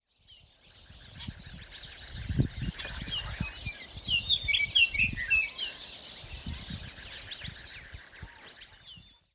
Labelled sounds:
Scott's Oriole (Icterus parisorum)
- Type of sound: song
- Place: Dave Jasper's Yard in Portal, Cochise County, Arizona, United States
- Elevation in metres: 1500
- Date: 2021-04-28 7:00